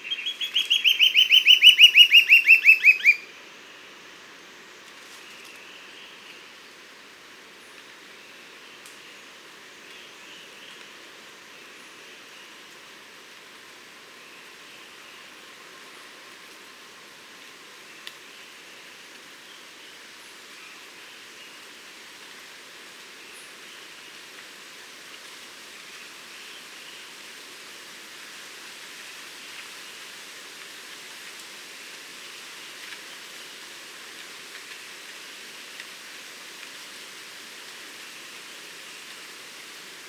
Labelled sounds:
Planalto Woodcreeper (Dendrocolaptes platyrostris)
- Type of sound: song